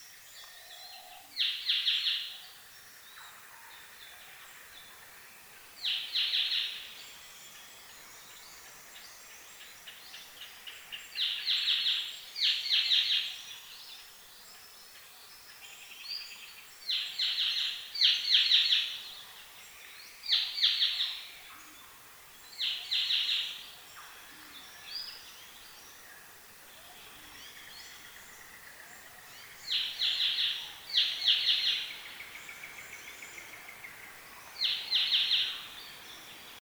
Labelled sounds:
Rufous Scrubbird (Atrichornis rufescens)
- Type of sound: song